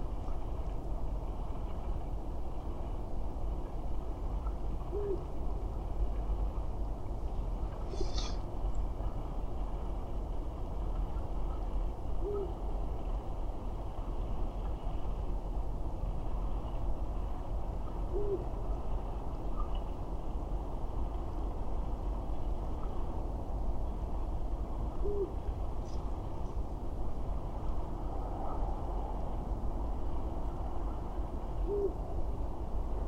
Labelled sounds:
Eurasian Eagle-Owl (Bubo bubo)
- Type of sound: song